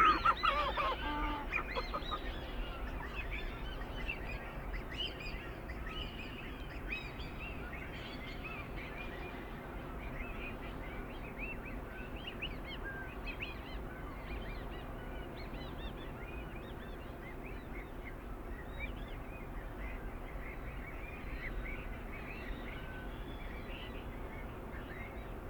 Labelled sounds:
Boyd's Shearwater (Puffinus boydi)